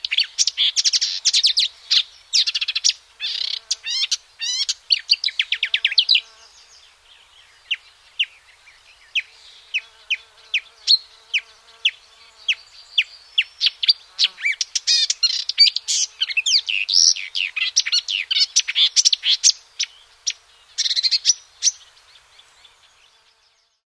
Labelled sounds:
Marsh Warbler (Acrocephalus palustris)
- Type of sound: song